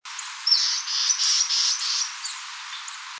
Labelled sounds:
Rufous-tailed Antbird (Drymophila genei)
- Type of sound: song
- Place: Itatiaia National Park, Três Picos trail, Itatiaia, Rio de Janeiro, Brazil
- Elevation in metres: 1200
- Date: 1999-10-17 00:00